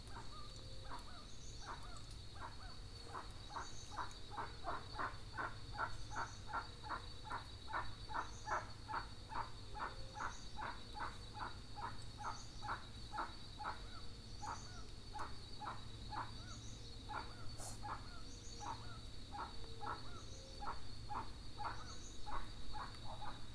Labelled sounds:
Dusky-legged Guan (Penelope obscura)
- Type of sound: song
- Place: Botucatu, São Paulo, Brazil
- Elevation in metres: 850
- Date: 2018-06-26 07:00